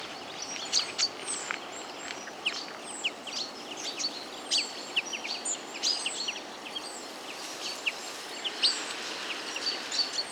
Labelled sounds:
Common Chaffinch (Fringilla coelebs)
- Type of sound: aberrant, flight call
- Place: Arrondissement de Quimper (near Cléden-Cap-Sizun), Finistere, Brittany, France
- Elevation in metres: 60
- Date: 2023-10-23 08:30